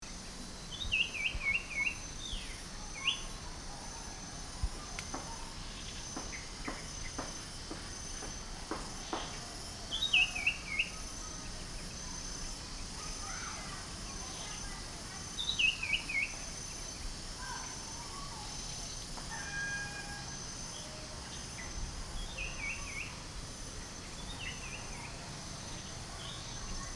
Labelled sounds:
Common Iora (Aegithina tiphia)
- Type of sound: song
- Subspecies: scapularis
- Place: Ubud Br Sakti Bintang Pari, Bali, Indonesia
- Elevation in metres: 260
- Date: 2013-09-21 10:00
- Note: In a narrow river valley covered by forest, ricefields around